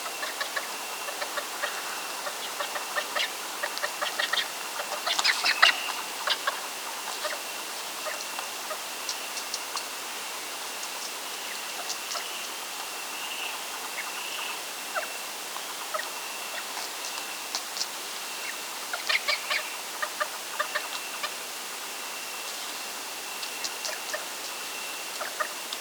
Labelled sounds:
Griffon Vulture (Gyps fulvus)
- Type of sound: call
- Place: Parque Nacional de Monfragüe (near Torrejón el Rubio), Cáceres, Extremadura, Spain
- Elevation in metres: 260
- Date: 2018-07-01 07:00